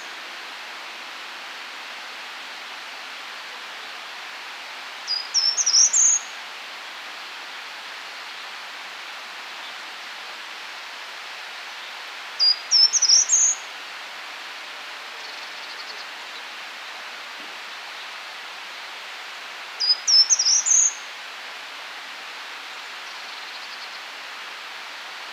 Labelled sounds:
Short-toed Treecreeper (Certhia brachydactyla)
- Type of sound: song